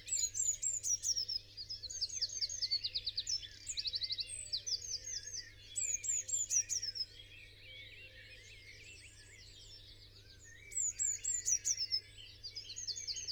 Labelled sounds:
Eurasian Blue Tit (Cyanistes caeruleus)
- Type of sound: song